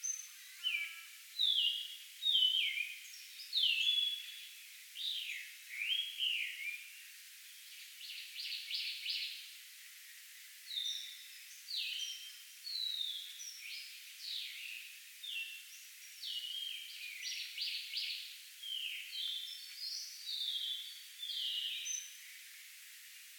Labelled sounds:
Spot-throat (Modulatrix stictigula)
- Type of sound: song
- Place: Dibililo camp, Mafwemiro forest, Mpwapwa, Dodoma Region, Tanzania
- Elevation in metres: 1972
- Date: 2019-06-11 06:32